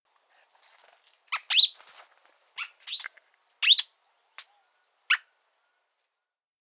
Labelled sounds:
Chestnut-capped Piha (Lipaugus weberi)
- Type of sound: call
- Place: RNA Arrierito Anqioqueño, Anorí, Antioquia, Colombia
- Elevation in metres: 1600
- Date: 2020-03-10 10:00